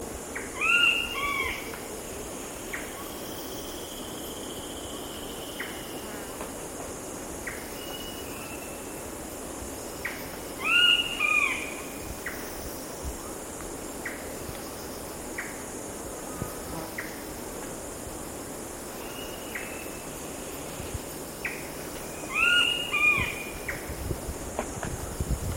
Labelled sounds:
Blue-black Kingfisher (Todiramphus nigrocyaneus)
- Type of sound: song
- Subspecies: nigrocyaneus
- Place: Tangguh, West Papua, Indonesia
- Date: 2002-03-30 07:55